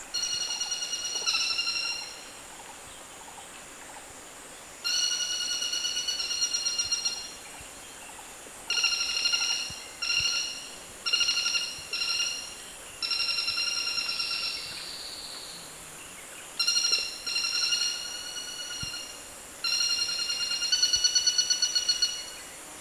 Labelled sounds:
Greater Flameback (Chrysocolaptes guttacristatus)
- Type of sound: call
- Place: Kaeng Krachan National Park, Ban Krang, KM 15-18, Phetchaburi, Thailand
- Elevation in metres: 320
- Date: 2014-03-14 09:45
- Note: 3 birds together, in more open forest at western side of streambed area